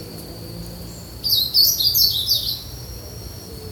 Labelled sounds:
Blackish-blue Seedeater (Amaurospiza moesta)
- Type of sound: song
- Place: San Pedro, Misiones, Argentina
- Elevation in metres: 550
- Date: 2019-10-17 07:32